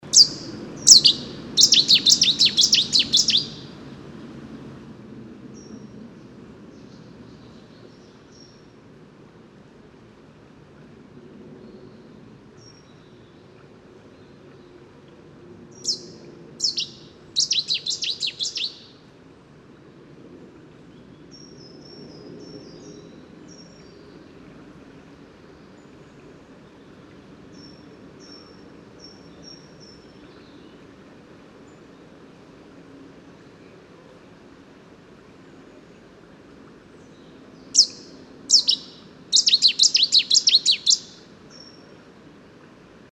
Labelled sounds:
Cetti's Warbler (Cettia cetti)
- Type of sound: song
- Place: Esparreguera, riu Llobregat, Catalonia, Spain
- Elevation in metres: 70
- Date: 2017-09-23 08:30